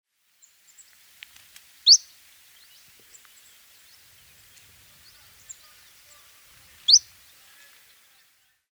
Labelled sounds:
Canary Islands Chiffchaff (Phylloscopus canariensis)
- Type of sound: call
- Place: Comarca Sur (near San Bartolomé de Tirajana), Las Palmas, Canarias, Spain
- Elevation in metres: 30
- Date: 2018-10-30 12:00